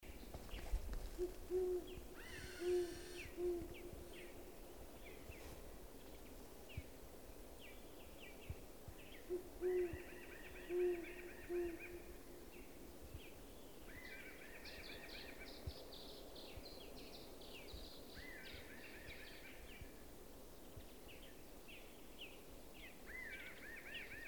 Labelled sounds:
Great Horned Owl (Bubo virginianus)
- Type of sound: song
- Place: La Corona Arriba, Sierra San Pedro Martir, Baja California, Mexico
- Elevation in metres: 2400
- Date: 2001-06-16
- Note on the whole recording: 2nd cut